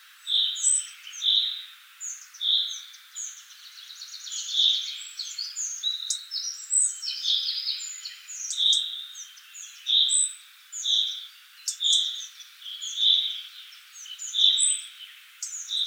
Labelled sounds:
Spotted Flycatcher (Muscicapa striata)